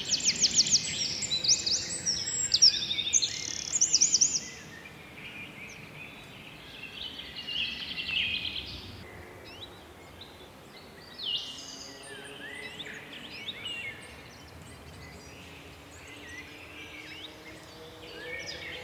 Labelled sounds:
Eurasian Wren (Troglodytes troglodytes)
- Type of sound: song